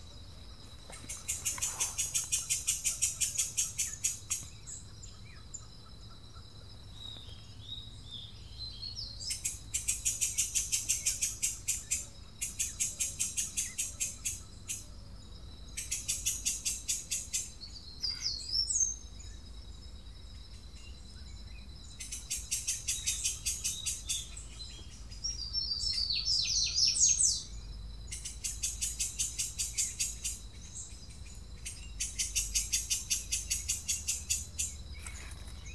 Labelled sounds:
Red-crowned Ant Tanager (Habia rubica)
- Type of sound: song
- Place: Botucatu, Botucatu, São Paulo, Brazil
- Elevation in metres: 550
- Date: 2019-08-07 08:30